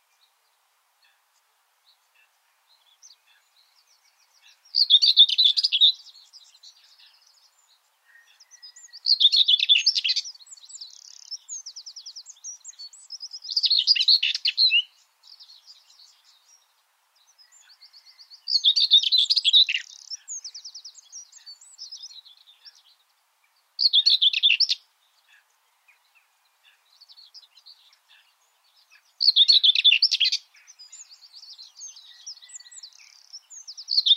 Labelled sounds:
Common Whitethroat (Curruca communis)
- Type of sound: song